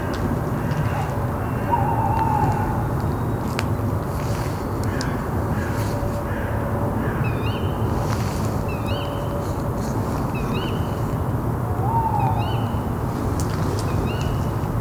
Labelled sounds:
Tawny Owl (Strix aluco)
- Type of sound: call, song
- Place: Frauenfeld, Frauenfeld, Thurgau, Switzerland
- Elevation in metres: 400
- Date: 2021-02-19 01:30